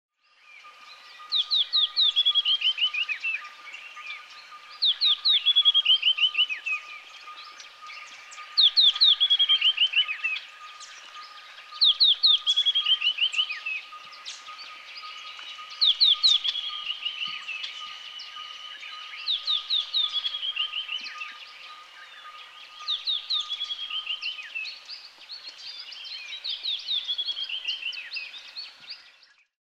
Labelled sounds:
White-browed Scrub Robin (Cercotrichas leucophrys)
- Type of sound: song
- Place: Mutinondo Wilderness area, Northern Province, Zambia
- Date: 2016-09-13 07:00